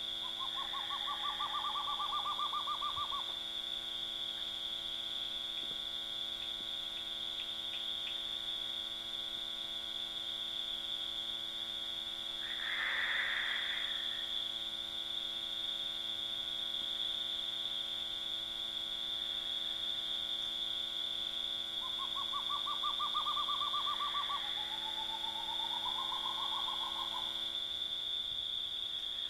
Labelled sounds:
'Santa Marta' Screech-Owl (Megascops sp)
- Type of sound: calls or song of pair